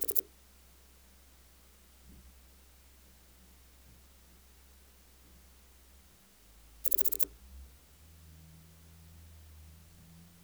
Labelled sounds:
Graceful Bush-cricket (Pachytrachis gracilis)
- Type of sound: calling song